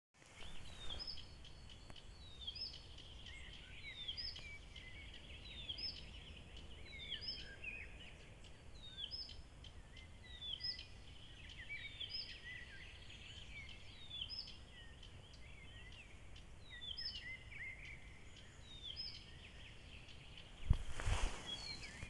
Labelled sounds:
Blyth's Reed Warbler (Acrocephalus dumetorum)
- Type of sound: song
- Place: Linudden Nature reserve (near Örstig), Nyköping Municipality, Södermanlands län, Sweden
- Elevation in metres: 10
- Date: 2021-06-09 05:50